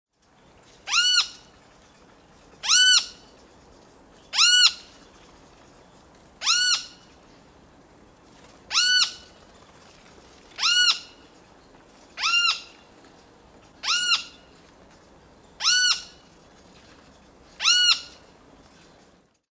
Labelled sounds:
Great Kiskadee (Pitangus sulphuratus)
- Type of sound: call
- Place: Salineno, Starr Co., TX, United States
- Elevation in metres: 60
- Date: 2016-12-22 09:16